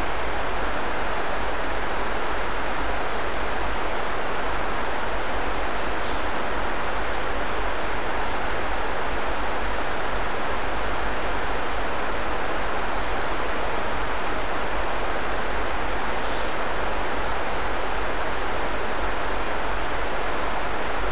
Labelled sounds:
African Wood Owl (Strix woodfordii)
- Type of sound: call